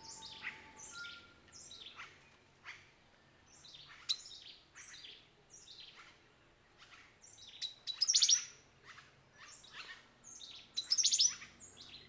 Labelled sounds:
Cabanis's Wren (Cantorchilus modestus)
- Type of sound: song